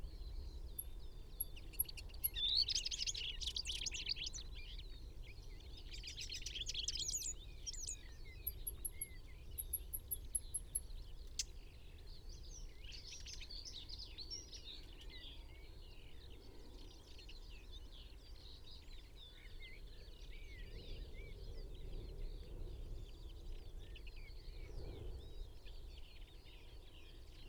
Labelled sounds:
Lesser Whitethroat (Curruca curruca)
- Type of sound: call, song
- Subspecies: curruca
- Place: Ryedale District (near Weaverthorpe), North Yorkshire, England, United Kingdom
- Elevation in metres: 100
- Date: 2023-05-03 06:19